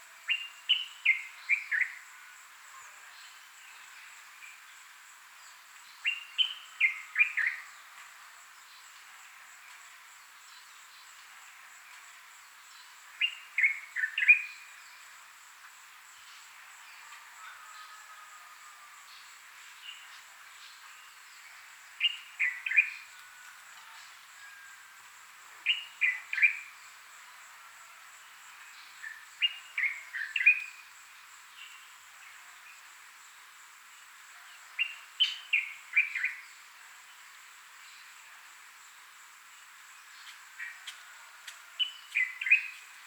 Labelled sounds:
Dodson's Bulbul (Pycnonotus dodsoni)
- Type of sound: song
- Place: Gede (near Watamu), Malindi, Kilifi County, Kenya
- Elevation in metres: 10
- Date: 2022-04-22 06:00